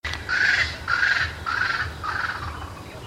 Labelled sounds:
Swainson's Spurfowl (Pternistis swainsonii)
- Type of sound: call
- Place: Rustenburg, Bojanala, North West, South Africa
- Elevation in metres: 1100
- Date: 2014-12-27 16:00
- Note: Bird seen calling from a row of trees beside a grass field